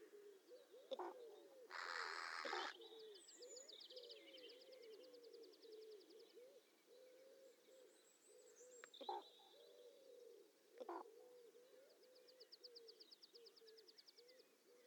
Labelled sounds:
Northern Raven (Corvus corax)
- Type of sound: call